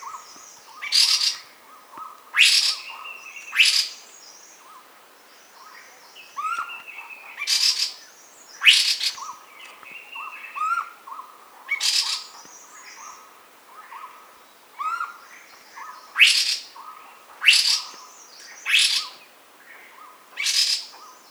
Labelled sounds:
Coral-billed Scimitar Babbler (Pomatorhinus ferruginosus)
- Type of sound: call
- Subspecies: albogularis
- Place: Mae Wong, Kumpangpet, Thailand
- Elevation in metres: 1300
- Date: 2014-03-07 08:00
- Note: Two birds in bamboo and dense vegetation at forest edge, just below Chong Yen summit